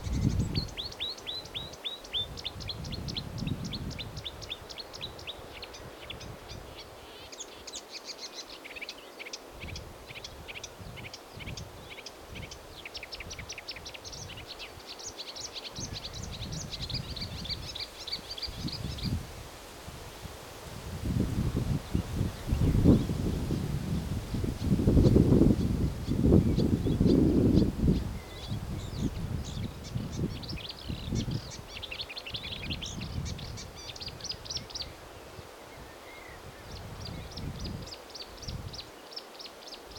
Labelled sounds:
Marsh Warbler (Acrocephalus palustris)
- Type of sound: song